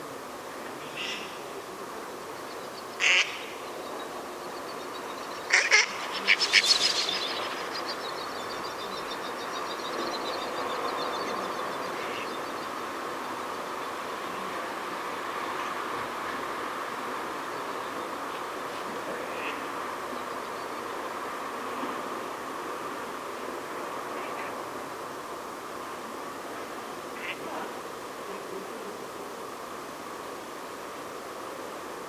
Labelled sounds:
Mallard (Anas platyrhynchos)
- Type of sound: nocturnal flight call
- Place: Premià de Mar, Spain
- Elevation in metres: 0
- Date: 2022-04-22 01:30